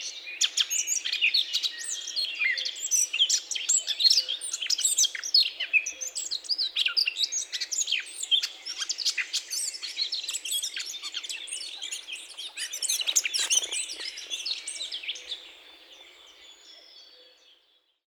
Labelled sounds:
Eurasian Blackcap (Sylvia atricapilla)
- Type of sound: song